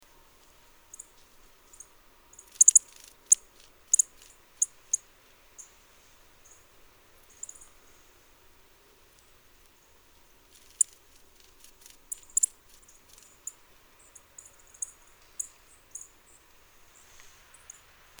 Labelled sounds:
Dark-eyed Junco (Junco hyemalis)
- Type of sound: call
- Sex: male
- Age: adult
- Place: Afton Forest Preserve, DeKalb County, Illinois, United States
- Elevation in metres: 260
- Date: 2020-11-17 08:57